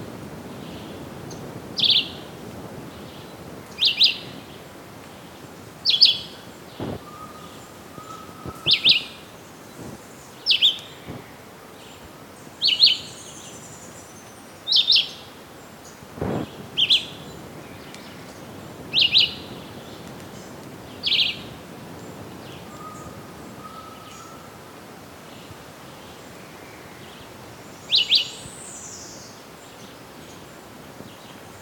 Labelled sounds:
Chivi Vireo (Vireo chivi)
- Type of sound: song